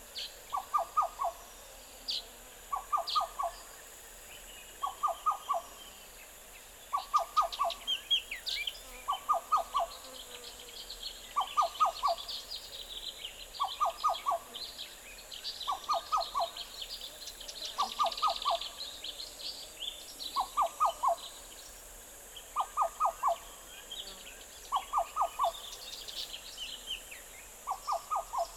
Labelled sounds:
Madagascar Cuckoo (Cuculus rochii)
- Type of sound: song